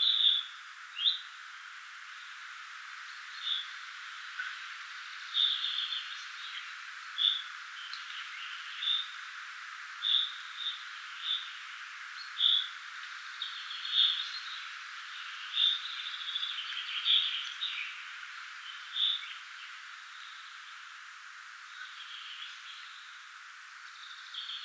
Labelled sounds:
Common Chaffinch (Fringilla coelebs)